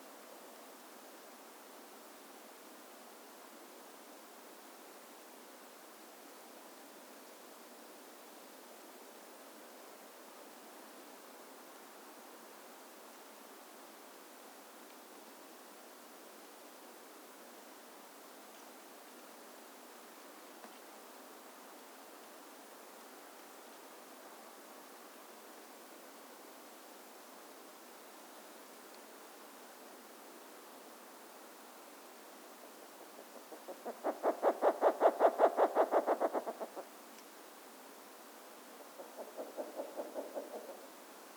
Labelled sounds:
Rufous-legged Owl (Strix rufipes)